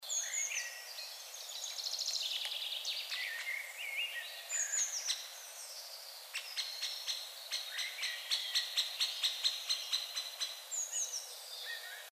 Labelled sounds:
Middle Spotted Woodpecker (Dendrocoptes medius)
- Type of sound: call
- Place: Elzetterbosch, Vijlen, Zuid-Limburg, Netherlands
- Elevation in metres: 200
- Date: 2009-04-02 09:00
- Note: No playback. Same bird as XC32062